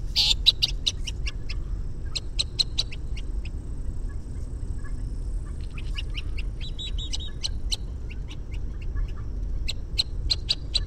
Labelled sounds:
Northern Jacana (Jacana spinosa)
- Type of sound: call